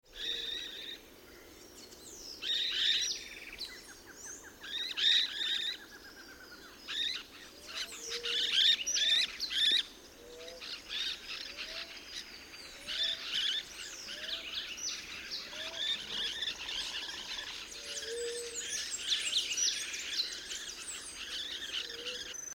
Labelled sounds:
Lilac-tailed Parrotlet (Touit batavicus)
- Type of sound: birds
- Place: Awala-Yalimapo, digue 2 call, call in flight by, French Guiana
- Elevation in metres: 7
- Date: 2007-11-22